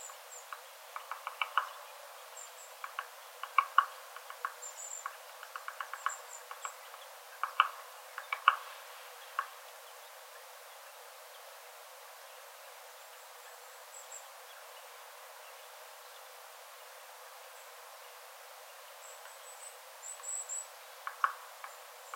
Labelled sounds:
Great Spotted Woodpecker (Dendrocopos major)
- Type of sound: drumming